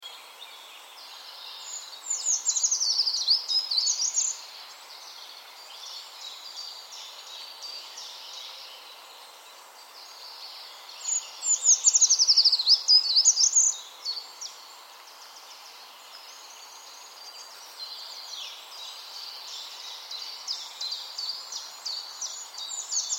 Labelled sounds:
Eurasian Treecreeper (Certhia familiaris)
- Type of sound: song, mixing vocals
- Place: Enschede, Enschede, Overijssel, Netherlands
- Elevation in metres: 50
- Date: 2019-04-14 08:30